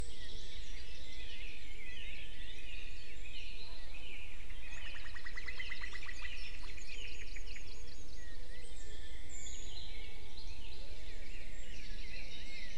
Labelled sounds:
Common Cuckoo (Cuculus canorus)
- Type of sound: song
- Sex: female
- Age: adult
- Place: Bishops Wood, near Chipnall, Shropshire/Staffordshire, England, United Kingdom
- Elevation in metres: 140
- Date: 2021-05-18 09:00
- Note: Female song